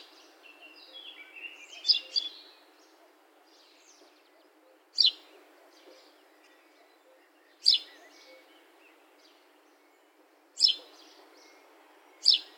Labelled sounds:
House Sparrow (Passer domesticus)